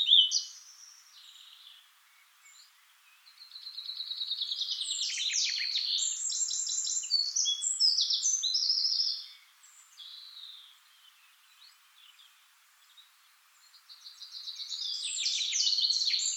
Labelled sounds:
Eurasian Blackcap (Sylvia atricapilla)